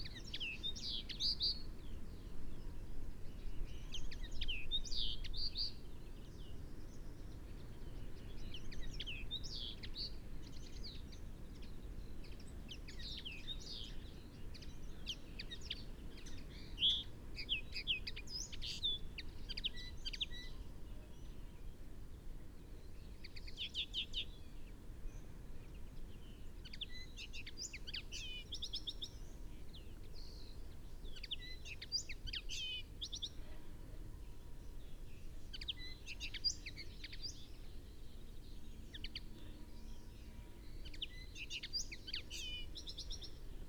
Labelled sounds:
Common Linnet (Linaria cannabina)